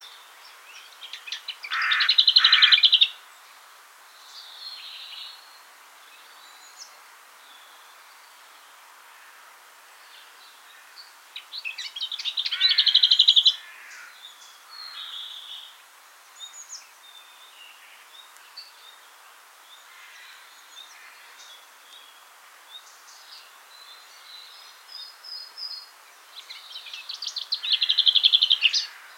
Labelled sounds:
Lesser Whitethroat (Curruca curruca)
- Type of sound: song
- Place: Frankfurt am Main, Darmstadt, Hessen, Germany
- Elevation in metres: 180
- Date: 2016-04-18 15:00